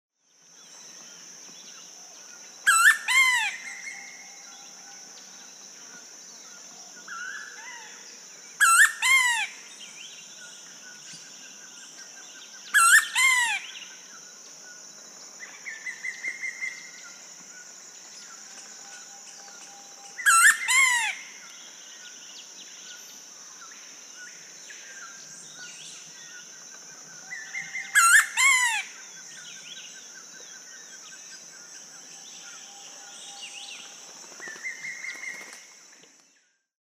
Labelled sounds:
Waved Woodpecker (Celeus undatus)
- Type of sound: song
- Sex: female, male
- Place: ZF2 km 34, 80km north of Manaus, Brazil
- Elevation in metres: 110
- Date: 2014-07-21 07:30